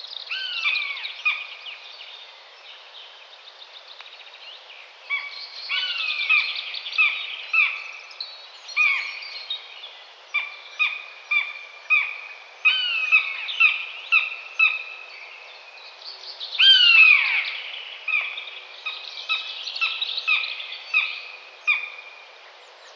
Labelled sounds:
Common Buzzard (Buteo buteo)
- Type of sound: call